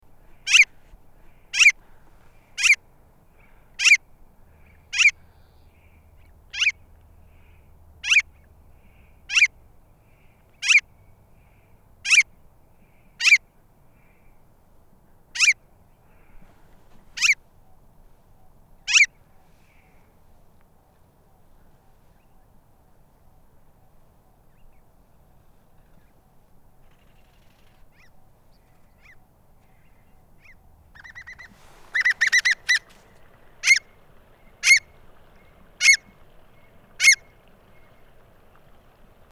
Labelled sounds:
Andean Flicker (Colaptes rupicola)
- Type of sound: call
- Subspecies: puna
- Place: Milloc Bog, Junin, Peru
- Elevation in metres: 4750
- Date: 2011-03-16 08:45
- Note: calls from one of a widely separated pair of birds